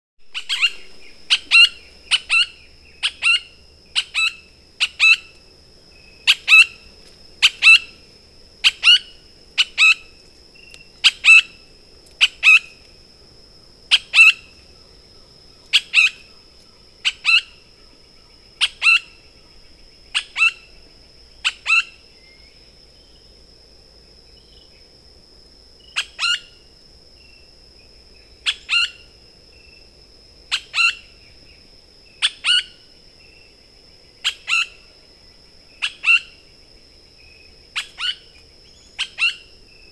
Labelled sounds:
White-eyed Foliage-gleaner (Automolus leucophthalmus)
- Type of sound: song
- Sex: female, male
- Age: adult
- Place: Camacan, Bahia, Brazil
- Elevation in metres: 190
- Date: 2020-08-03 07:00